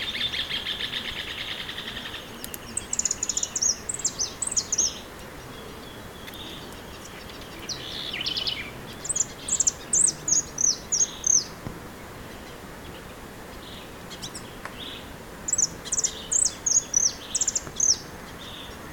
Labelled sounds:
Saffron Finch (Sicalis flaveola)
- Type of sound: song